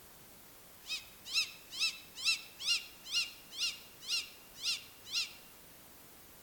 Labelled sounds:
Tawny Owl (Strix aluco)
- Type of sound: call
- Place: Cheshire St, Audlem, Cheshire, England, United Kingdom
- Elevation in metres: 70
- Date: 2020-08-18 02:22
- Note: In recording range for 2hrs, frequent calls. Visited garden/recorder for 5 minutes from 0220hrs